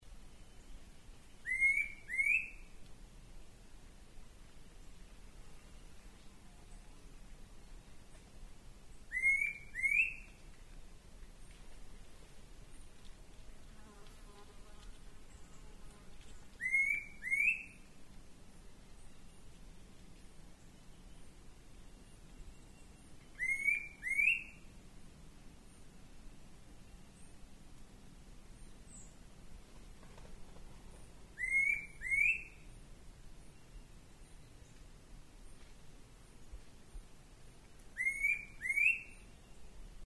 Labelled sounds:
Santa Marta Antpitta (Grallaria bangsi)
- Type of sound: song
- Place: San Lorenzo Ridge, Santa Marta Mountains, Colombia
- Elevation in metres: 2550
- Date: 2013-05-20 11:00